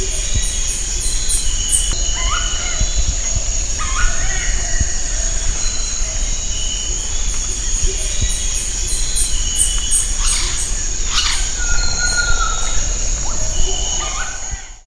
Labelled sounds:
Ochre-striped Antpitta (Grallaria dignissima)
- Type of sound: song